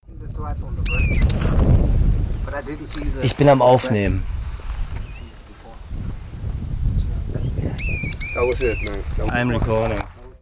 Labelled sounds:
Rufous-crowned Elaenia (Elaenia ruficeps)
- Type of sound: song
- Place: La Gran Sabana, Bolívar, Venezuela
- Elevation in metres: 1200
- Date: 2015-02-12 11:30